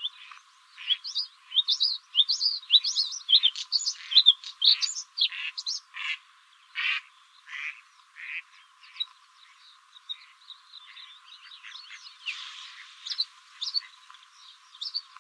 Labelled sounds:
Bluethroat (Luscinia svecica)
- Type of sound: song